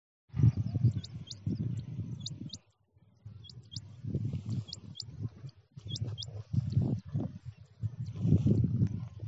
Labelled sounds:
Rain Quail (Coturnix coromandelica)
- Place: Bengaluru, Bangalore Rural, Karnataka, India
- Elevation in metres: 850
- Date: 2020-09-27 11:00